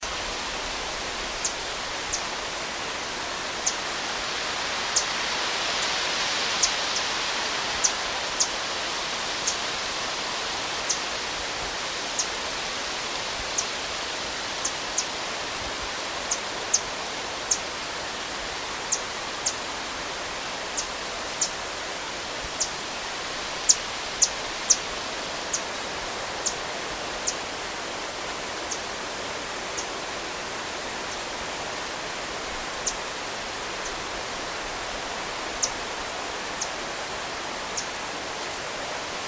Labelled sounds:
American Redstart (Setophaga ruticilla)
- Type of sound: call
- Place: Université Sainte-Anne, Pointe-de-L'Église (Church Point), Clare, Nova Scotia, Canada
- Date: 2015-07-02 19:05
- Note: Flitting around in trees, generally yellow and black